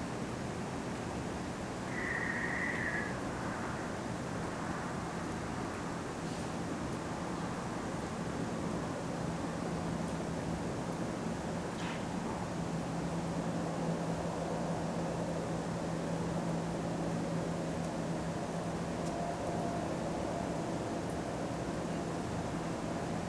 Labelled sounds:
Western Barn Owl (Tyto alba)
- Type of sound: nocturnal flight call